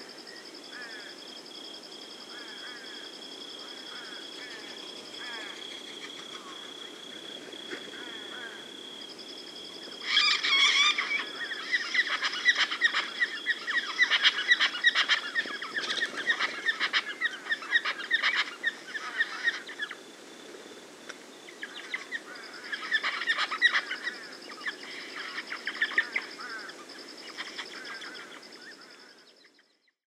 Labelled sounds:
Chestnut-crowned Babbler (Pomatostomus ruficeps)
- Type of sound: call
- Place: Paroo Darling National Park, New South Wales, Australia
- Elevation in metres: 120
- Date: 2021-10-02 19:00
- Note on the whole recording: Calls from a group near nest at dusk